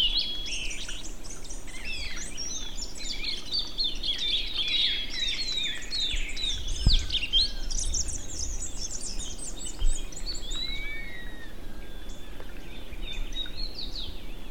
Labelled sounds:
Andean Slaty Thrush (Turdus nigriceps)
- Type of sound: song